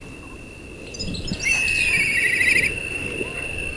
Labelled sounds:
Black Kite (Milvus migrans)
- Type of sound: call
- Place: Paganico, Grosseto, Italy
- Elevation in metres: 200
- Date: 2009-06-23 19:30